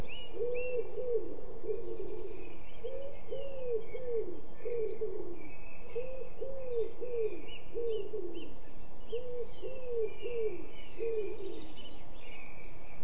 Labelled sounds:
Common Wood Pigeon (Columba palumbus)
- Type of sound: song
- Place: Stolowe Mts. NP, Gmina Radków (near Radków), Powiat kłodzki, Województwo dolnośląskie, Poland
- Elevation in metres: 650
- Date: 2020-03-29 7:30